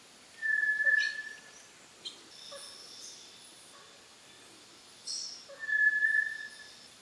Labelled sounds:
Cinereous Tinamou (Crypturellus cinereus)
- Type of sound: song
- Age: adult
- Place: Sinop, Mato Grosso, Estrada Clotilde, Brazil
- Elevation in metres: 380
- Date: 2022-09-23 10:02
- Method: in the hand